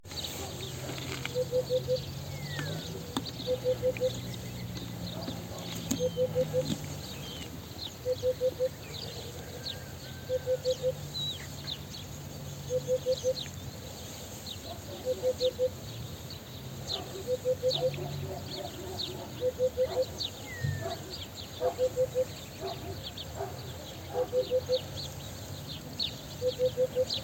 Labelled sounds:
Eurasian Hoopoe (Upupa epops)
- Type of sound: song
- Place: Cuenca Alta del Manzanares (near Colmenar Viejo), Madrid, Comunidad de Madrid, Spain
- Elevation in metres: 1000
- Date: 2020-05-06 9:17
- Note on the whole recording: Grabado amplias praderas de pastos. Grabación amplificada